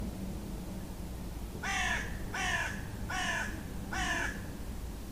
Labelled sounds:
Carrion Crow (Corvus corone)
- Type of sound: call
- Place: Bourtange, Markegenotenweg (near Bourtange), Westerwolde, Groningen, Netherlands
- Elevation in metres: 0
- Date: 2022-08-01 21:46